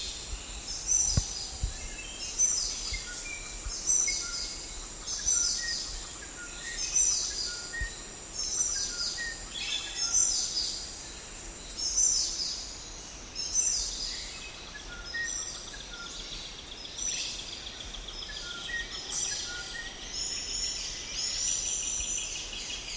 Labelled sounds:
Song Wren (Cyphorhinus phaeocephalus)
- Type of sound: song